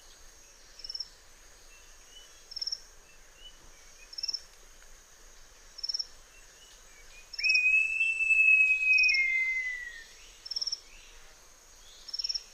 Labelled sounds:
Long-tailed Hawk (Urotriorchis macrourus)
- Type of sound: call